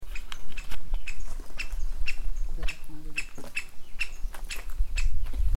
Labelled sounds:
Himalayan Woodpecker (Dendrocopos himalayensis)
- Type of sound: call
- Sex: male
- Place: Kunjkhadak, Almora, Uttarakhand, India
- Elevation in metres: 2500
- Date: 2016-04-08 12:00